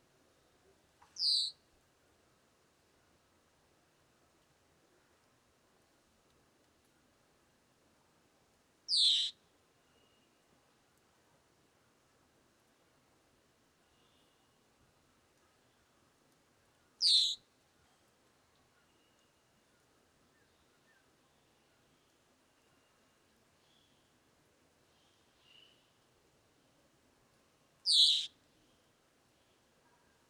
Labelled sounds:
Spotted Forktail (Enicurus maculatus)
- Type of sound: call